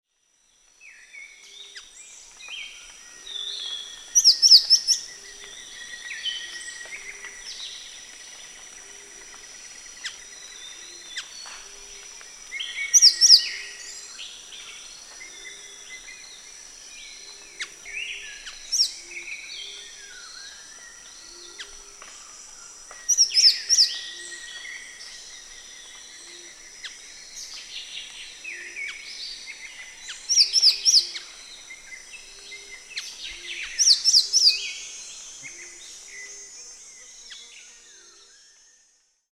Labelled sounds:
Streaked Bulbul (Ixos malaccensis)
- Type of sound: song
- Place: Danum Valley, Sabah, Borneo, Malaysia
- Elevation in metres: 300